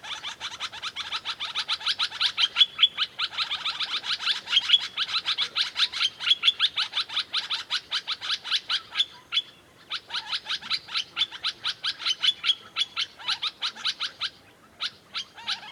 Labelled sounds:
Dark-capped Bulbul (Pycnonotus tricolor)
- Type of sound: call